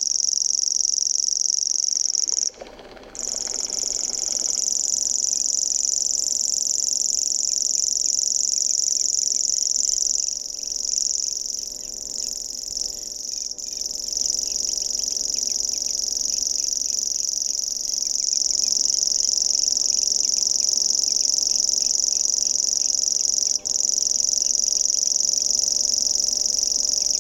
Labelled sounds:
Common Grasshopper Warbler (Locustella naevia)
- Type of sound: song